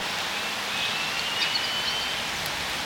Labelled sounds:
Diamond Firetail (Stagonopleura guttata)
- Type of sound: call
- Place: Genowlan Rd, Glen Alice, New South Wales, Australia
- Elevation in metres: 320
- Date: 2013-10-16 10:30